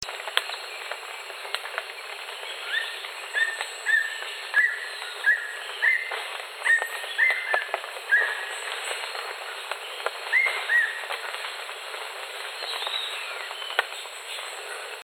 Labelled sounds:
Ornate Hawk-Eagle (Spizaetus ornatus)
- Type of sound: call
- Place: Presidente Figueiredo, Amazonas, Brazil
- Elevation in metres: 40
- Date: 2011-12-13 08:00